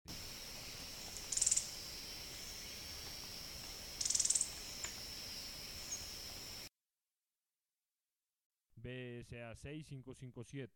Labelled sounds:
Rufous-backed Stipplethroat (Epinecrophylla haematonota)
- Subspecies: haematonota
- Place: PNN Chiribiquete, cunaré- Amú, Colombia
- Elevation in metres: 350
- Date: 2001-01-02